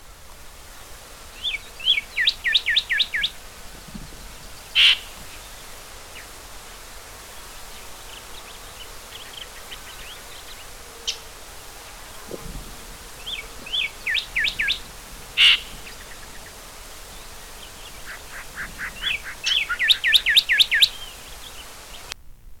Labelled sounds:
Northern Cardinal (Cardinalis cardinalis)